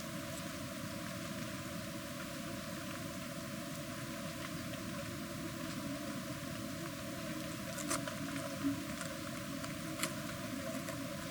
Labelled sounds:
Common Blackbird (Turdus merula)